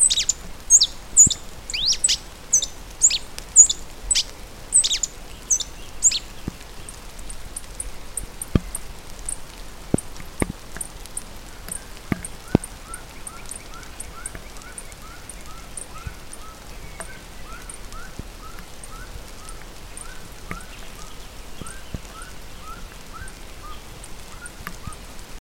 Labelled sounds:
Grey-throated Warbling Finch (Microspingus cabanisi)
- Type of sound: song